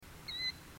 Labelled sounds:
Killdeer (Charadrius vociferus)
- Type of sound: nocturnal flight call
- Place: United States Caroline New York Nocturnal Flight Call Recording Station, United States
- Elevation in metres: 450
- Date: 2012-04-05